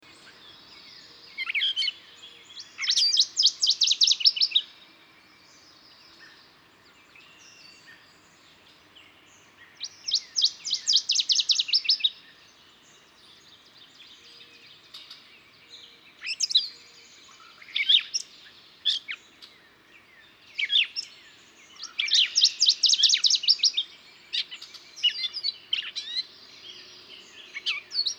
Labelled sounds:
Northern Waterthrush (Parkesia noveboracensis)
- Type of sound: song
- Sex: male
- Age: adult
- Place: Beaver Brook Great Meadow, Hollis, Hillsborough County, New Hampshire, United States
- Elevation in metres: 60
- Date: 2020-05-15 10:00